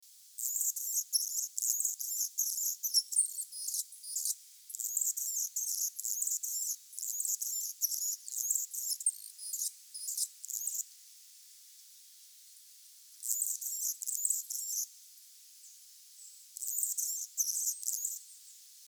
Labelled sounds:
Anna's Hummingbird (Calypte anna)
- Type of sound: song
- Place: San Diego, San Diego, California, United States
- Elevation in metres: 100
- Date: 2014-10-12 08:39
- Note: The bird was not an adult male. Not sure if it was a female or an immature male